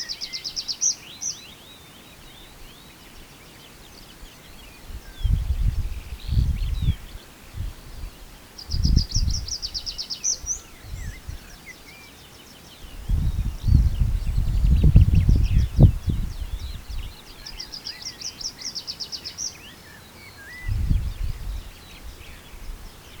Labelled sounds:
Tree Pipit (Anthus trivialis)
- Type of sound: song